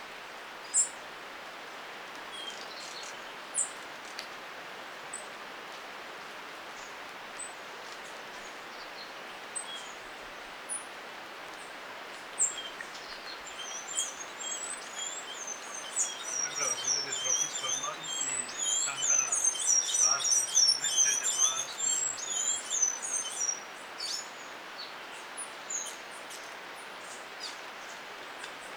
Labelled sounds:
Palm Tanager (Thraupis palmarum)
- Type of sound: song